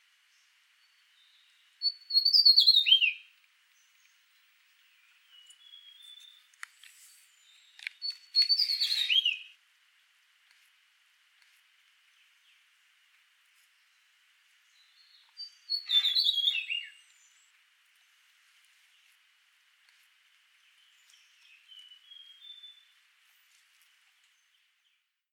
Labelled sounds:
Javan Tesia (Tesia superciliaris)
- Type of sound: song